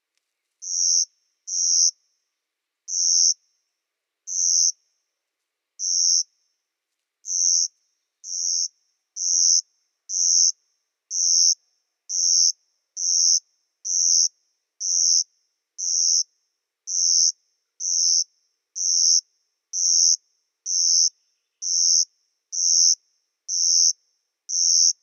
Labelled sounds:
Baikal Bush Warbler (Locustella davidi)
- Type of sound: song